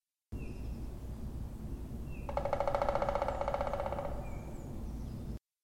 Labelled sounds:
Black Woodpecker (Dryocopus martius)
- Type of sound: drumming
- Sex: female
- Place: Tübingen (near Ofterdingen), Tübingen, Baden-Württemberg, Germany
- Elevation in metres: 500
- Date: 2015-02-13 12:30
- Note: drumming female